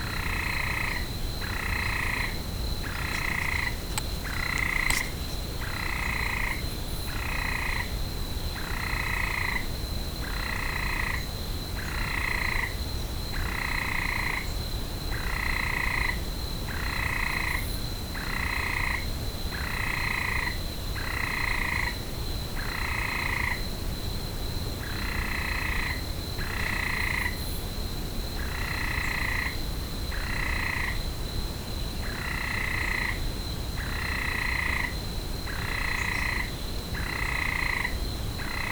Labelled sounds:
Stiles's Tapaculo (Scytalopus stilesi)